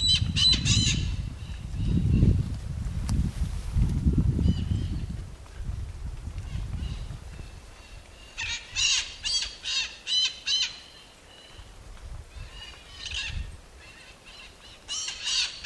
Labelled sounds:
Golden-plumed Parakeet (Leptosittaca branickii)
- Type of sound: call